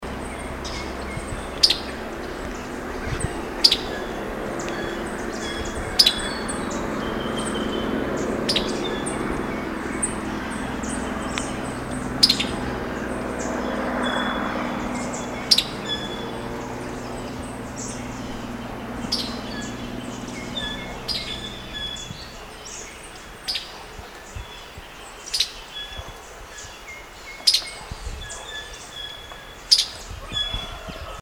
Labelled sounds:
Summer Tanager (Piranga rubra)
- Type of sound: call
- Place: Soroa, Artemisa, Cuba
- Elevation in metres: 220
- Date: 2018-01-07 07:10